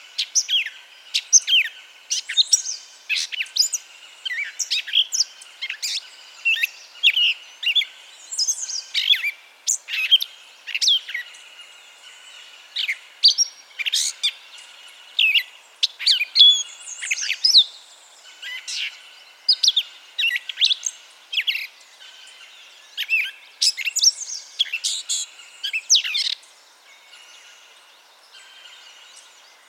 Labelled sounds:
Grey Catbird (Dumetella carolinensis)
- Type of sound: song